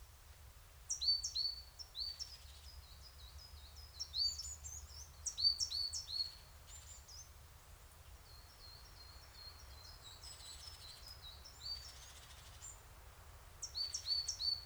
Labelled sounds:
Coal Tit (Periparus ater)